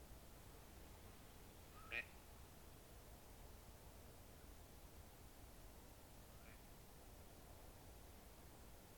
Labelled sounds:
Gadwall (Mareca strepera)
- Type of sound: nocturnal flight call
- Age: adult
- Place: Great Britain (near Southill), Central Bedfordshire, England, United Kingdom
- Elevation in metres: 40
- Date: 2021-04-22 23:00